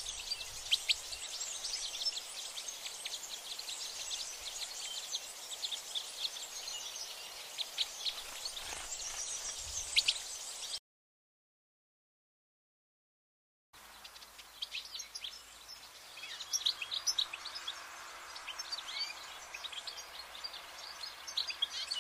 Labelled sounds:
European Goldfinch (Carduelis carduelis)